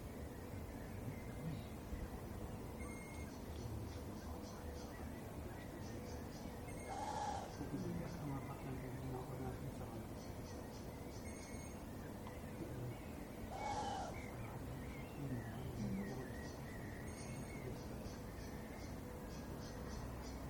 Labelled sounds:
Long-eared Owl (Asio otus)